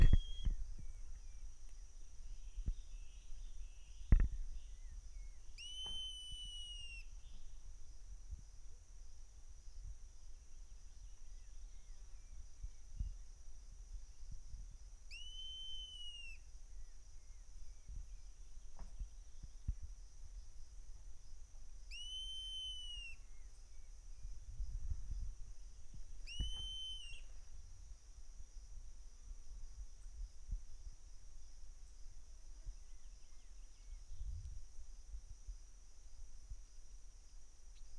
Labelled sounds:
Rusty-margined Flycatcher (Myiozetetes cayanensis)
- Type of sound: call
- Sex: male
- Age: adult
- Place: Canaã dos Carajás, State of Pará, Brazil
- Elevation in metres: 700
- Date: 2023-09-20 17:48